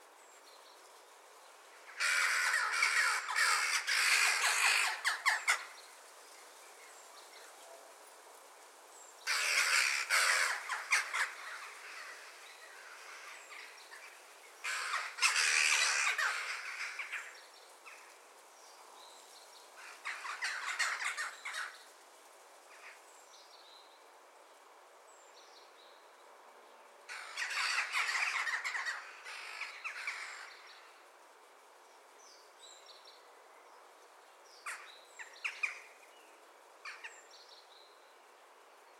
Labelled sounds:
Western Jackdaw (Coloeus monedula)
- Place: Arrondissement Roeselare (near Roeselare), West-Vlaanderen, Vlaams Gewest, Belgium
- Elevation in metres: 20
- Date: 2023-02-19 15:30